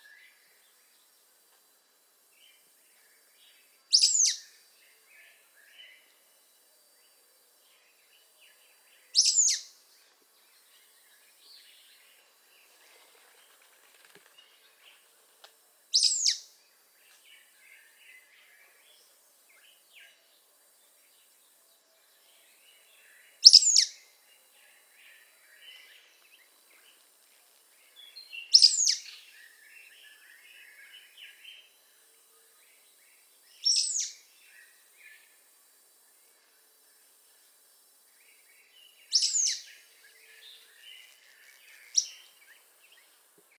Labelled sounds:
Sulphur-bellied Flycatcher (Myiodynastes luteiventris)
- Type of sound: call